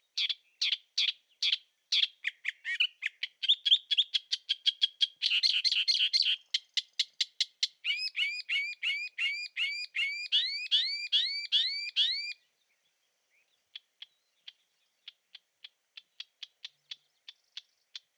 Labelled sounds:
Thick-billed Warbler (Arundinax aedon)
- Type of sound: song